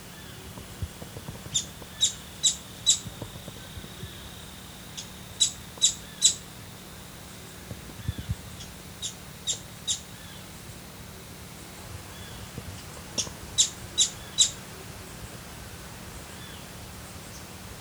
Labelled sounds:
Streak-capped Treehunter (Thripadectes virgaticeps)
- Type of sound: song